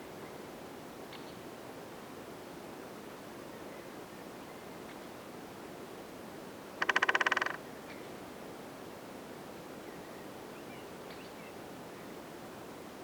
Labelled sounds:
Great Spotted Woodpecker (Dendrocopos major)
- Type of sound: drumming